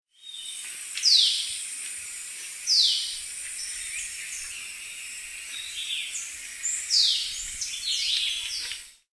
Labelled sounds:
Fulvous Shrike-Tanager (Lanio fulvus)
- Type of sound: call
- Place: ACTS Explornapo, Loreto, Peru
- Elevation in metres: 120
- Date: 2010-07-23 15:00